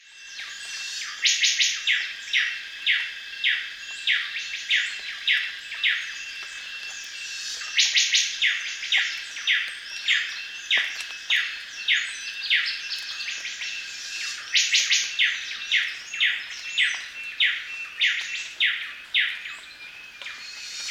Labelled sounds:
Regent Whistler (Pachycephala schlegelii)
- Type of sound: song
- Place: near Kumul Lodge, Enga province, Papua New Guinea
- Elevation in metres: 2400
- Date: 2012-07-24 07:00